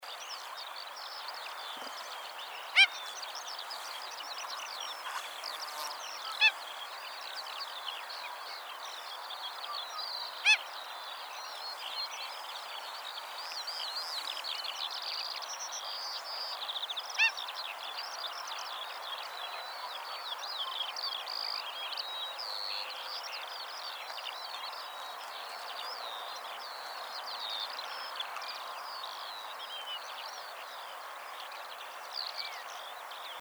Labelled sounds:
Black Stilt (Himantopus novaezelandiae)
- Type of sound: call
- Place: Ben Ohau, Mackenzie District, Canterbury, New Zealand
- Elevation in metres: 500
- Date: 2014-11-21 09:30
- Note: Natural vocalizations from a bird (same as in XC207173), with a little whitish grizzling around the face and some whitish feathers on the right flank, as it foraged in a runoff pond near two H. leucocephalus (one of which was its presumed mate) and a hybrid amid grazing fields. There was machine noise in the background and a piledriver I tried to edit out for the most part